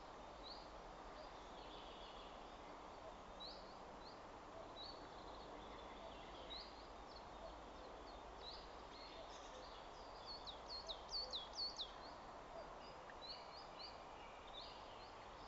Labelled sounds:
Common Chiffchaff (Phylloscopus collybita)
- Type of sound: call